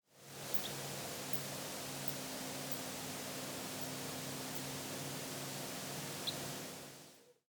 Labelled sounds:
Ortolan Bunting (Emberiza hortulana)
- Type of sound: nocturnal flight call
- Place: Cordes-sur-Ciel, Tarn, Occitanie, France
- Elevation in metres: 280
- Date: 2022-08-30 05:50